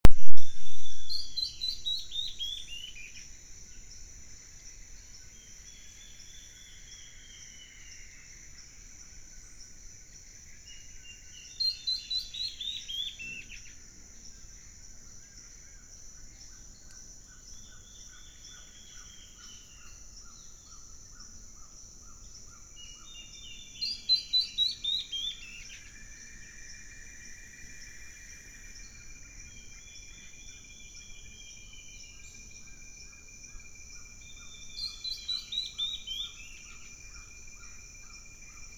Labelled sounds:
Southern Chestnut-tailed Antbird (Sciaphylax hemimelaena)
- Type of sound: song
- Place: CICRA, PE, Peru
- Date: 2007-12-13 08:30
- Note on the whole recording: track T1691. Habitat: Terra firme. Weather: ?. Perch height: 0.5m. Distance to observer: 5m. Id-ed by: Sight. Sex of main vocalizer: MF. Number vocalizing: 2